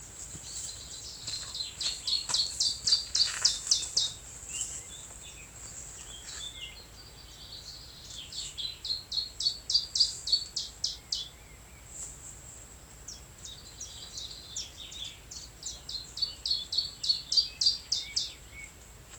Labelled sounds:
Iberian Chiffchaff (Phylloscopus ibericus)
- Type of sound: song
- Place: Tværsted Søerne, Bindslev, Hjørring Municipality, North Denmark Region, Denmark
- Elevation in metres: 10
- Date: 2018-05-25 09:45
- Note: The specie was confirmed by DNA